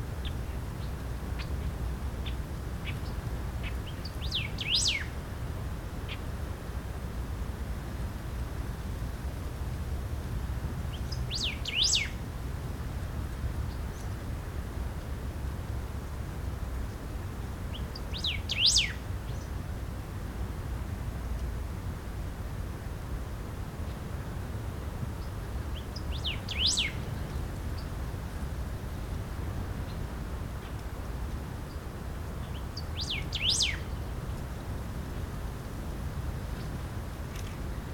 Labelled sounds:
Golden-billed Saltator (Saltator aurantiirostris)
- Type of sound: song